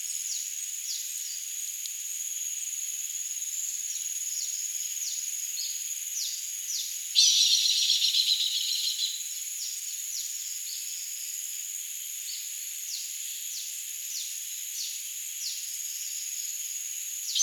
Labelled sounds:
Brahminy Kite (Haliastur indus)
- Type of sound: song
- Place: Kent Ridge Park, Singapore
- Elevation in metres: 30
- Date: 2020-03-25 17:59
- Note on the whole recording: A trio - two adults and one juvenile - flew about the same area for almost 45 minutes, calling throughout. All recordings by me from this day at this site are of the same group of birds, but I was unable to determine the exact indivuals calling as they kept flying in and out of view. A one second interval between the calls spliced out because of very loud construction related noise